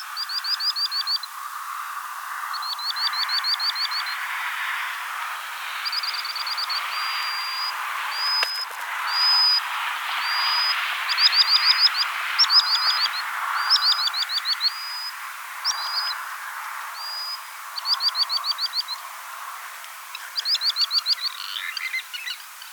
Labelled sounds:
Common Sandpiper (Actitis hypoleucos)